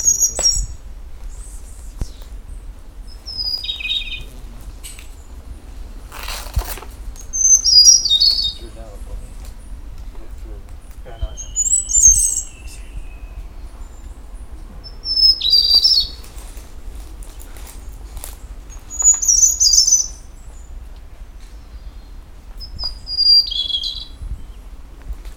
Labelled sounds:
Black-billed Nightingale-Thrush (Catharus gracilirostris)
- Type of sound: song